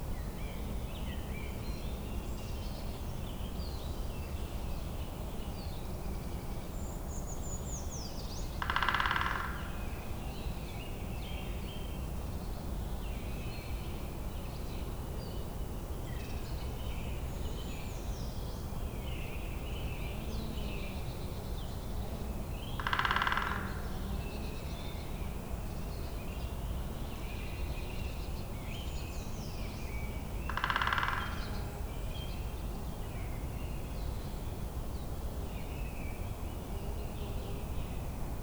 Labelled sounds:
Great Spotted Woodpecker (Dendrocopos major)